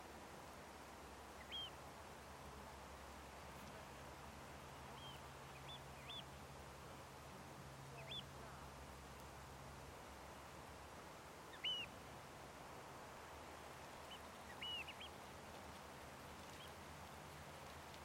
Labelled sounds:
Eurasian Oystercatcher (Haematopus ostralegus)
- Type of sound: nocturnal flight call
- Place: Carolles, Manche, Normandie, France
- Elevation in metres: 60
- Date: 2022-05-04 22:30